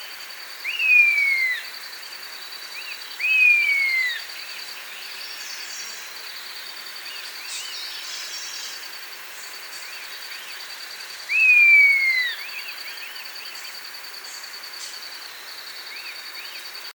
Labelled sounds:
Tufted Antshrike (Mackenziaena severa)
- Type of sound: whistle